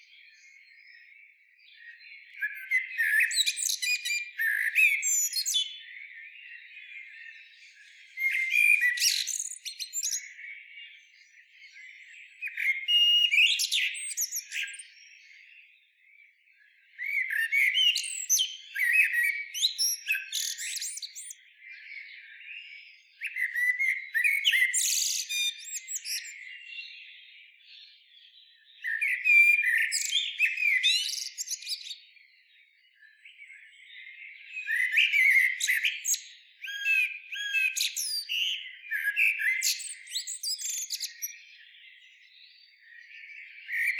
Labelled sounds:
Common Blackbird (Turdus merula)
- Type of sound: song